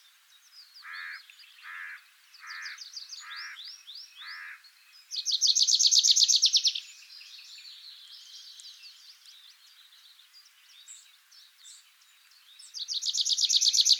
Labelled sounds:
Tree Pipit (Anthus trivialis)
- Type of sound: song